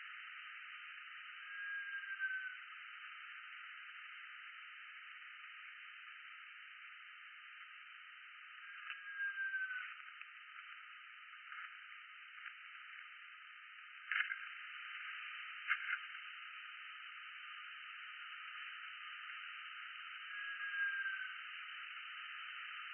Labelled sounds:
Sunbittern (Eurypyga helias)
- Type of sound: song